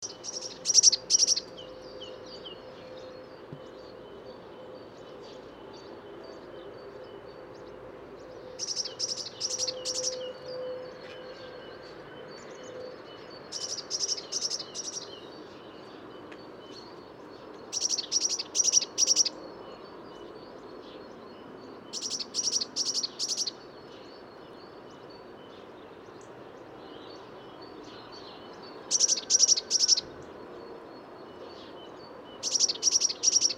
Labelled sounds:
Eurasian Blue Tit (Cyanistes caeruleus)
- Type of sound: call
- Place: Til-Châtel, Côte-d'Or, Bourgogne-Franche-Comté, France
- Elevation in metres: 260
- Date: 2019-03-21 11:30